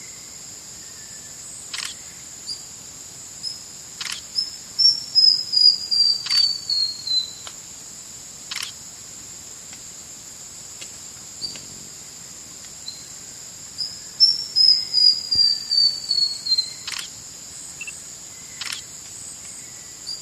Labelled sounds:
Cinnamon Neopipo (Neopipo cinnamomea)
- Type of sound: song